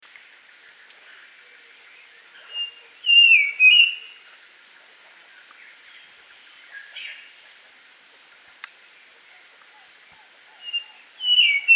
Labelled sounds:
Olive-flanked Ground Robin (Cossypha anomala)
- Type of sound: song
- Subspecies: grotei
- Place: Kilosa, Morogoro Region, Tanzania
- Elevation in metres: 1900
- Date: 2017-10-14 13:18
- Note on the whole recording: Probably same bird as XC430082